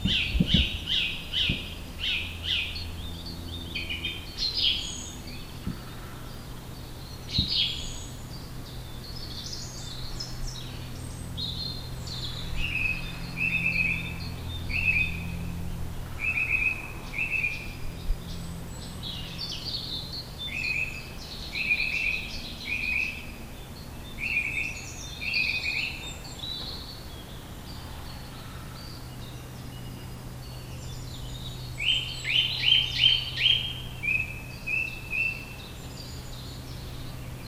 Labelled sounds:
Song Thrush (Turdus philomelos)
- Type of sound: song